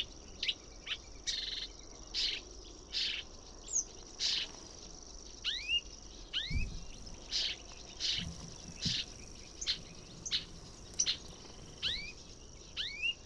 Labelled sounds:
Marsh Warbler (Acrocephalus palustris)